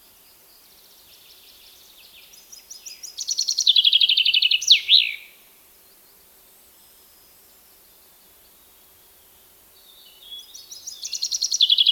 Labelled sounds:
Common Chaffinch (Fringilla coelebs)
- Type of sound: song